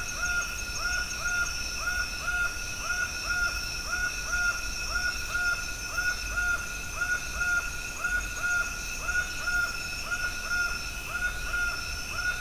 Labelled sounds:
Laughing Falcon (Herpetotheres cachinnans)
- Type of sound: song